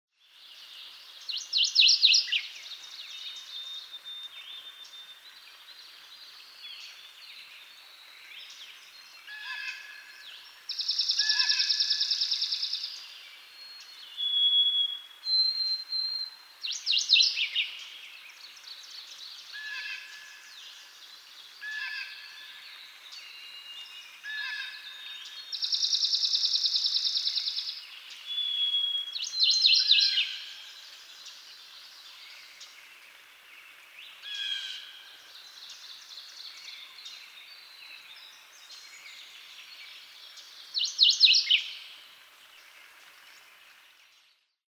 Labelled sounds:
Mourning Warbler (Geothlypis philadelphia)
- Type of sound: song
- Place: Hedbom Logging Rd (near Floodwood), Aitkin County, Minnesota, United States
- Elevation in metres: 380
- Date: 2011-05-28 05:41